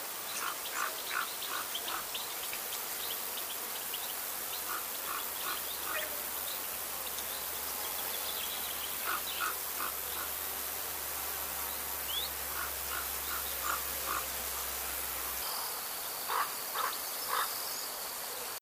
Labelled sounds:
Northern Raven (Corvus corax)
- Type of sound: flight call
- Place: Tréméven, Côtes-d'Armor, Bretagne, France
- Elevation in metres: 60
- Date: 2020-07-08 15:00